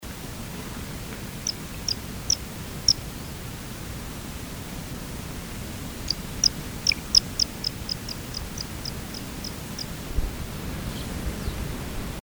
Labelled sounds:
Andean Tit-Spinetail (Leptasthenura andicola)
- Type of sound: call
- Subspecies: andicola
- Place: Tungurahua: 1 km SE Lag. del Tambo, Cordillera de los Llanganates, Ecuador
- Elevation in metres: 3700
- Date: 1992-05-03 07:30